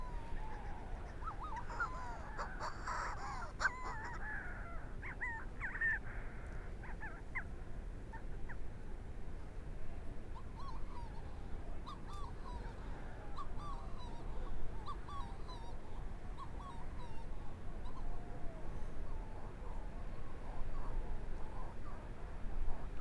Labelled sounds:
Manx Shearwater (Puffinus puffinus)
- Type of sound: call
- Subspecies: puffinus
- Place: Marloes and St. Brides, Pembrokeshire, Wales, United Kingdom
- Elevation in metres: 30
- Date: 2016-05-21 00:01
- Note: Manx shearwater call ... not filtered ... parabolic ... background noise